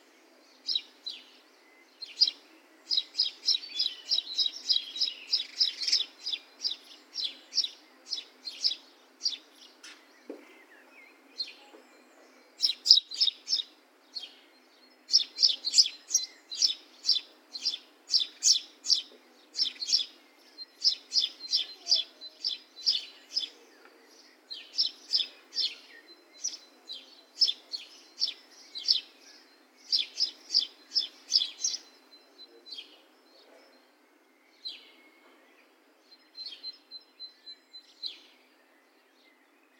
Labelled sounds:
House Sparrow (Passer domesticus)